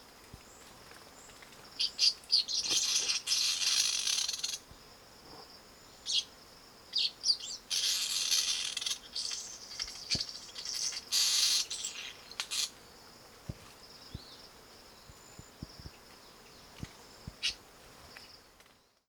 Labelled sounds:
Southern Masked Weaver (Ploceus velatus)
- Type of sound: call